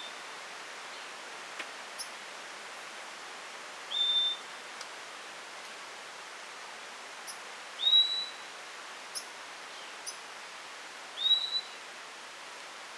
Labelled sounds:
Finsch's Euphonia (Euphonia finschi)
- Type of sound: call
- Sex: male
- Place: Sarakreek, Brokopondo, Suriname
- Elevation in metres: 130
- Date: 2017-11-24 09:28
- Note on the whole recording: Spledid male on bare branch under windy conditions